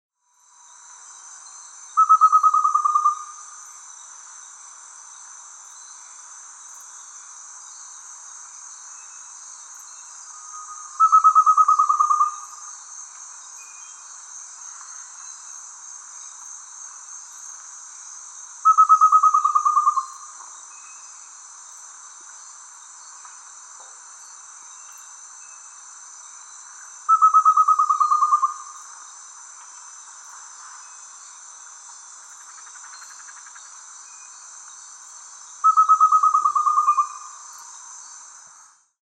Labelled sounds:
Amazonian Pygmy Owl (Glaucidium hardyi)
- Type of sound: song
- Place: Mozeskreek area, W Suriname, Suriname
- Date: 2014-03-13 17:00